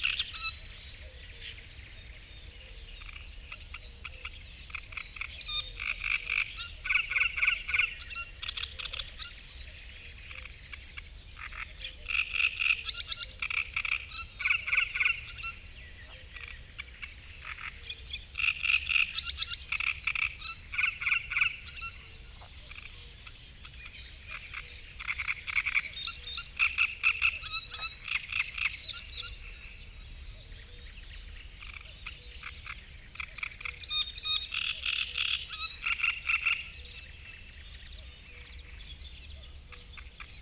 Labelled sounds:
Marsh Frog (Pelophylax ridibundus)
- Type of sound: advertisement call